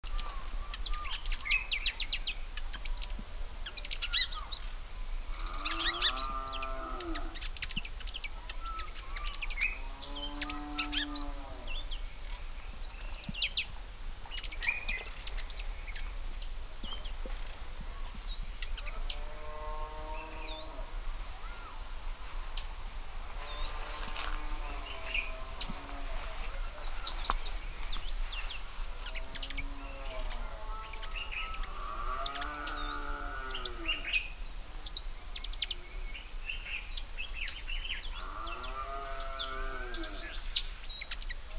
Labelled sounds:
Regal Sunbird (Cinnyris regius)
- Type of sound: call, song, subsong
- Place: Burera, North, Rwanda
- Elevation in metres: 2000
- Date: 2013-11-09 13:48
- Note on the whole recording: First a male in a nearby bush with subsong and contact calls; towards 01:45, he gets more serious and comes into full song